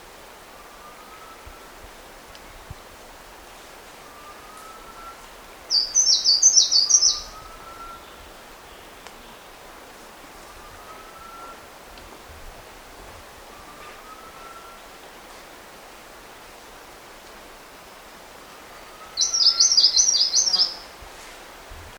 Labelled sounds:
Grey-cheeked Warbler (Phylloscopus poliogenys)
- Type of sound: song